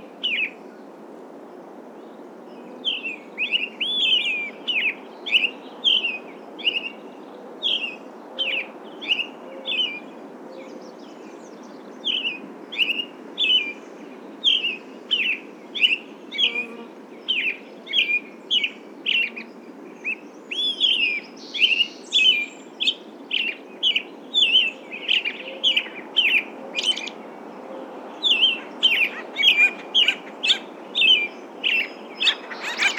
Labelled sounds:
Olive-sided Flycatcher (Contopus cooperi)
- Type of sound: song